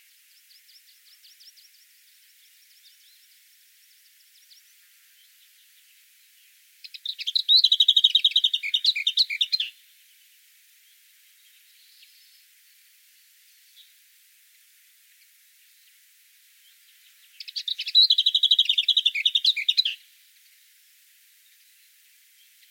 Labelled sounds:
Lesser Whitethroat (Curruca curruca)
- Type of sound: song